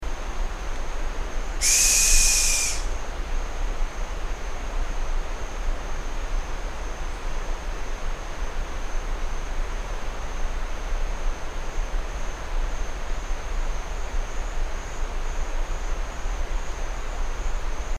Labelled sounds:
White-throated Woodpecker (Piculus leucolaemus)
- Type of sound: song
- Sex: male
- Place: Taquaruçu, Palmas, Tocantins, Brazil
- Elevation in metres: 480
- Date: 2014-04-17 09:37
- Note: Recording made in a slope forest near stream